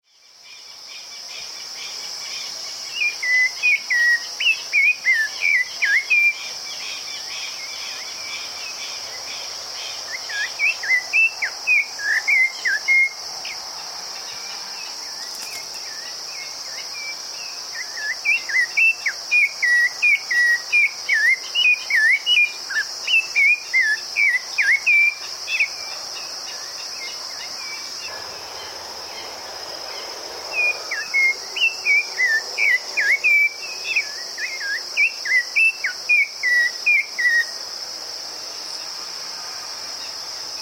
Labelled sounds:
Rufous-bellied Thrush (Turdus rufiventris)
- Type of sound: song
- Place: Campo Mourao, Paraná., Brazil
- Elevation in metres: 600
- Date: 2013-10-09 18:30